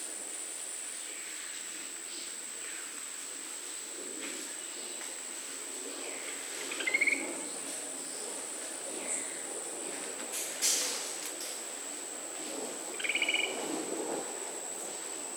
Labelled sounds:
Zimmer's Tody-Tyrant (Hemitriccus minimus)
- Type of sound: song